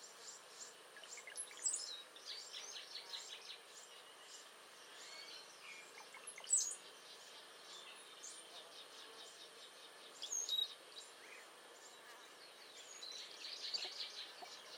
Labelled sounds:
Brown-headed Cowbird (Molothrus ater)